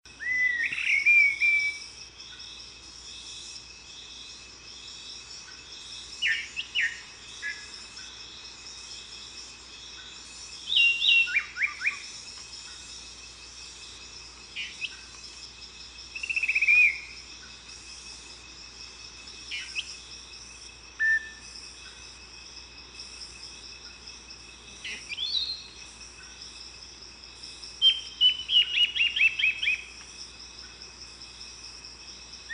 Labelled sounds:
Lawrence's Thrush (Turdus lawrencii)
- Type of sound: song
- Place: Reserva Extrativista Alto Juruá. Foz do Tejo, Brazil
- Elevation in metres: 220
- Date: 1999-09-28 12:05
- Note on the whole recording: Terra firme forest. Part of song with imitations, after playback, lasting in total for more than 7 minutes. The full recording has been uploaded as XC212145, with identification of some of the imitations